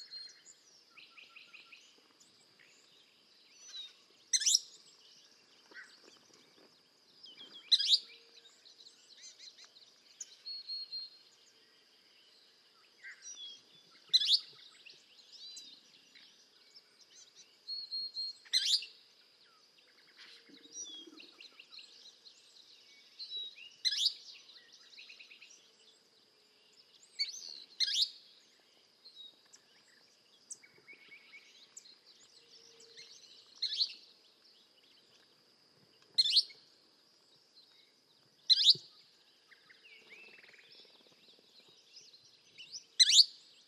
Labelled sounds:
Thick-billed Kingbird (Tyrannus crassirostris)
- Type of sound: call